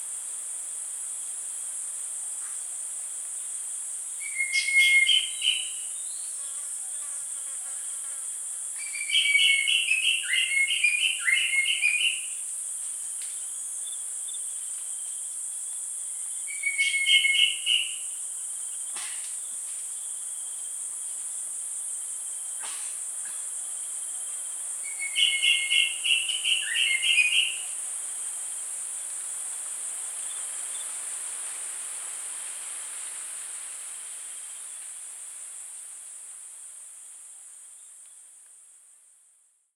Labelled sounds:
Rusty-breasted Wren-Babbler (Gypsophila rufipectus)
- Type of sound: song
- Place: Silahi Sabungan, Kabupaten Dairi, Sumatera Utara, Indonesia
- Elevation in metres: 1700
- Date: 2019-09-15 10:00